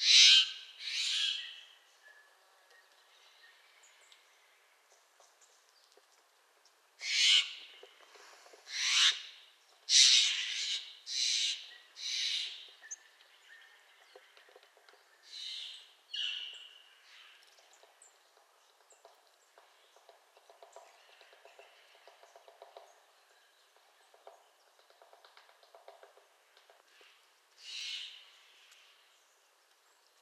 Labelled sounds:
Steller's Jay (Cyanocitta stelleri)
- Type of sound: call